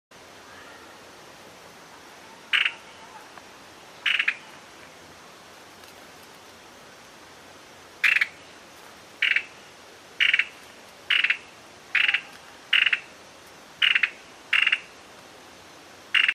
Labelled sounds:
Ochre-faced Tody-Flycatcher (Poecilotriccus plumbeiceps)
- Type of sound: call
- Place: Siderópolis, Santa Catarina, Brazil
- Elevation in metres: 110
- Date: 2011-07-10 09:00